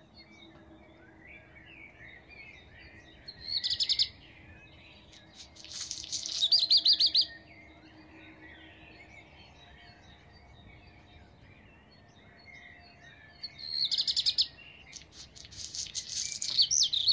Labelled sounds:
Black Redstart (Phoenicurus ochruros)
- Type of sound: song